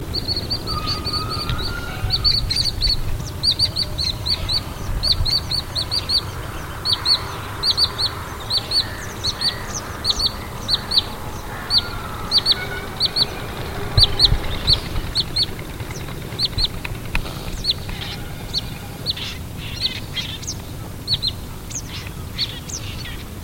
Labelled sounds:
Wood Sandpiper (Tringa glareola)
- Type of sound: flight call
- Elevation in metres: 0
- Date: 2013-03-31 08:00
- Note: A lone bird seen flying over a shallow freshwater fisheries pond on a clear sunny morning. High res version available. Uploaded version has been amplified on Audacity. Recorded with Edirol R09 and Rode Videomicpro